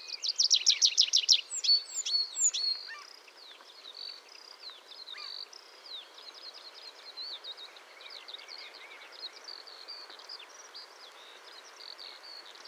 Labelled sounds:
Tree Pipit (Anthus trivialis)
- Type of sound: song